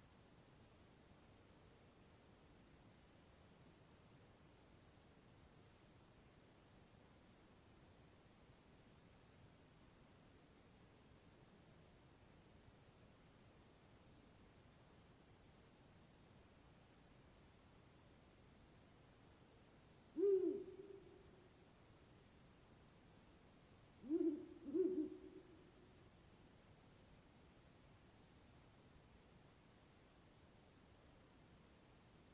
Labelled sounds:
Ural Owl (Strix uralensis)
- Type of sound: song